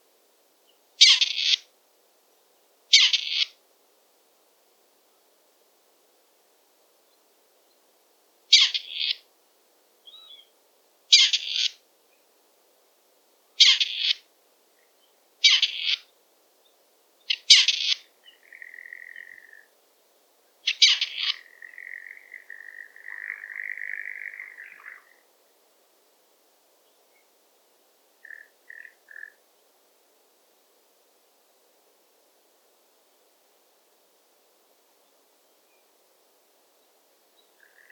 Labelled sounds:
Grey Partridge (Perdix perdix)
- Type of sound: song